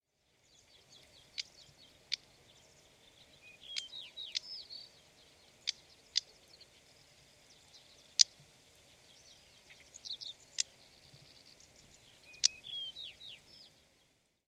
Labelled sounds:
Black-browed Reed Warbler (Acrocephalus bistrigiceps)
- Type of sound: call
- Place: Muraviovka Park, Russian Federation
- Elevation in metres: 120
- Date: 2016-06-06 08:26